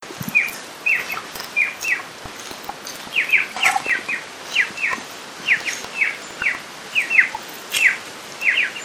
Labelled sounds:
Plain Antvireo (Dysithamnus mentalis)
- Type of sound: call
- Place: Porto Franco, Maranhão Ecopousada Brasil, Brazil
- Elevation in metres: 280
- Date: 2019-07-13 13:35